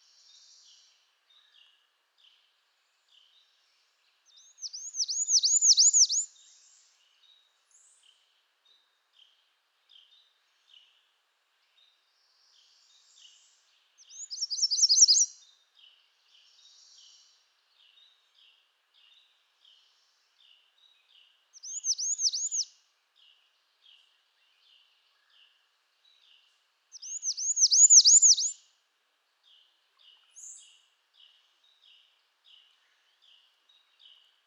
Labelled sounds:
American Redstart (Setophaga ruticilla)
- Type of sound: song